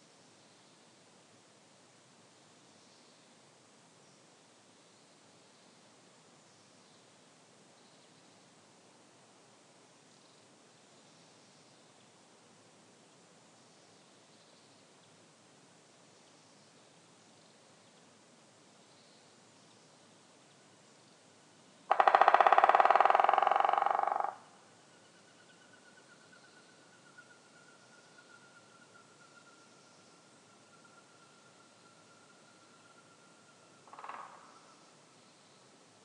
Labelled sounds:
White-backed Woodpecker (Dendrocopos leucotos)
- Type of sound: drumming